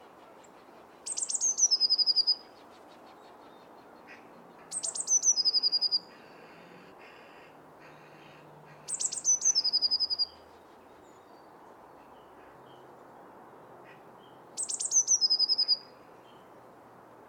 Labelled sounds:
Eurasian Blue Tit (Cyanistes caeruleus)
- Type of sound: song
- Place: Basildon District (near Billericay), Essex, England, United Kingdom
- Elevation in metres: 70
- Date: 2018-01-13 08:00
- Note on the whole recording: I think this is probably a blue tit (Cyanistes caeruleus) but I could only see it as a shadow and couldn't get my binoculars onto it (size was about right). Just not absolutely confident - can someone confirm? Many thanks. The bird was in tall hedges and I have reduced some of the noise on the recording. Thanks to Herman van der Meer for the confirmation